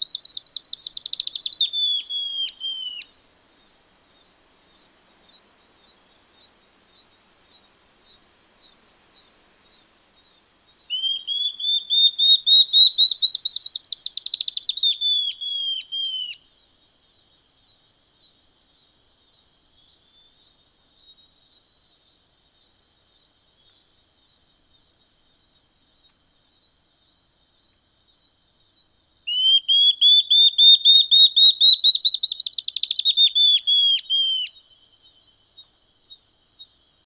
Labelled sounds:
Ocellated Antbird (Phaenostictus mcleannani)
- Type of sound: song